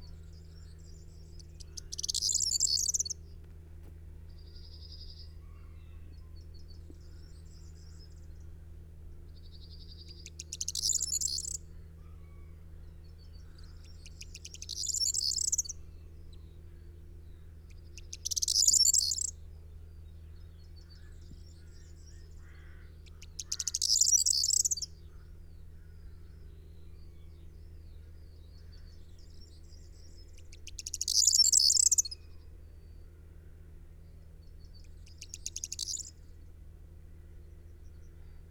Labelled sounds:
Corn Bunting (Emberiza calandra)
- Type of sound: song